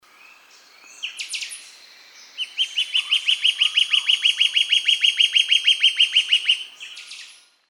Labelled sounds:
Planalto Woodcreeper (Dendrocolaptes platyrostris)
- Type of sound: Song
- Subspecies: platyrostris
- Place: Parque Estadual Intervales. Barra Grande, Brazil
- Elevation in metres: 800
- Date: 2003-10-30 07:17